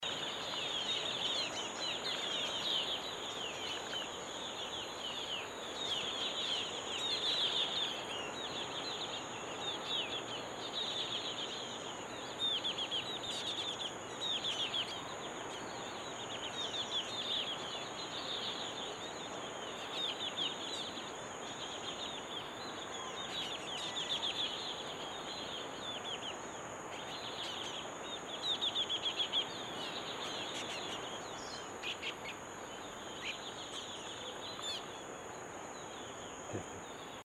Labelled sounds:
Citrine White-eye (Zosterops semperi)
- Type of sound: call
- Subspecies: semperi
- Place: Ngarmeduu Bay Conservation Area, Koror, Palau
- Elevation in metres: 10
- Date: 2002-02-01 06:40